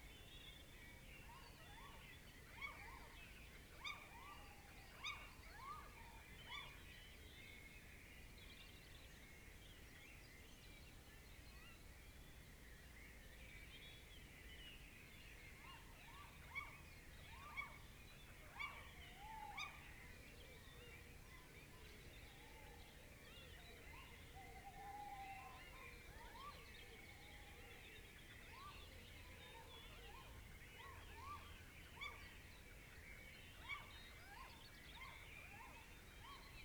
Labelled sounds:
Little Owl (Athene noctua)